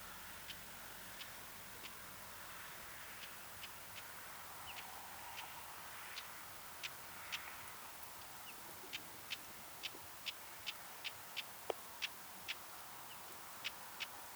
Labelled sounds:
Booted Warbler (Iduna caligata)